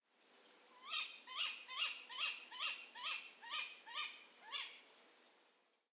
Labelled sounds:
Tawny Owl (Strix aluco)
- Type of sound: call
- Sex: female
- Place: Underhill Farm, Peak National Park, Staffordshire, England, United Kingdom
- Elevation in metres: 340
- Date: 2018-09-29 21:30